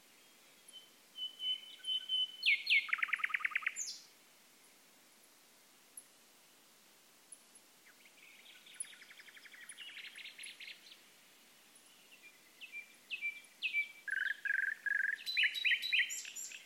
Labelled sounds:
Common Nightingale (Luscinia megarhynchos)
- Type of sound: song